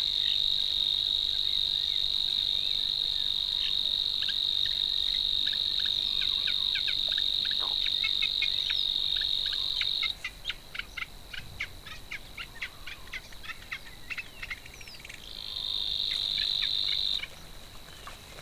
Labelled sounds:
Savi's Warbler (Locustella luscinioides)
- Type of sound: song